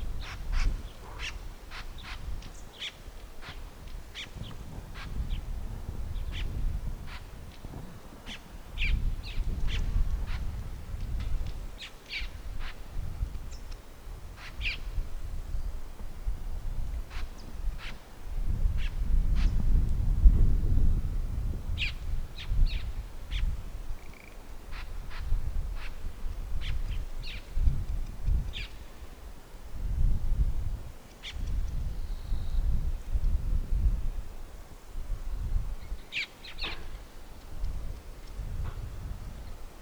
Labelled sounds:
Red-headed Finch (Amadina erythrocephala)
- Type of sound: call